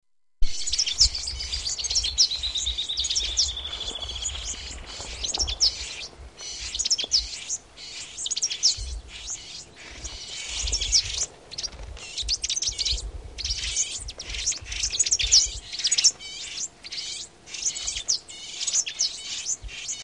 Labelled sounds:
Giant Conebill (Conirostrum binghami)
- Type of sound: call
- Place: Laguna Queuñacocha, above Huilloc, Peru
- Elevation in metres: 4225
- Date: 2003-12-15 10:20
- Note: Two parents feeding two young